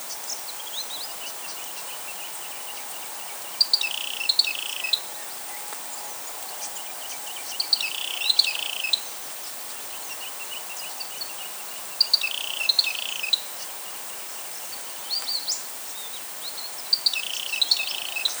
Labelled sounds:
Red-capped Robin (Petroica goodenovii)
- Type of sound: call